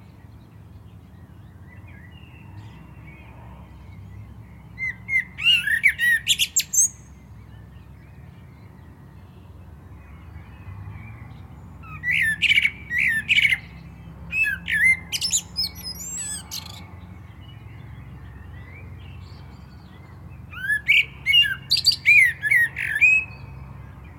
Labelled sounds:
Common Blackbird (Turdus merula)
- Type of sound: song